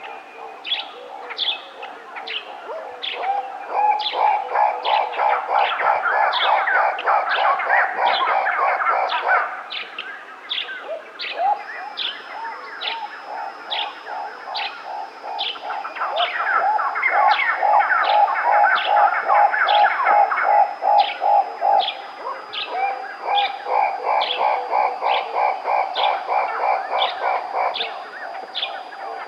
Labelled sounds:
Guinea Turaco (Tauraco persa)
- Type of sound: call, song
- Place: Bouna, Savanes, Ivory Coast
- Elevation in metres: 200
- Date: 2018-01-23 06:00
- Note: recording made just before sunrise in savannah habitat near gallery forest at the banks of the Comoe River in Comoe NP: at least 3 different Turacos answering to each other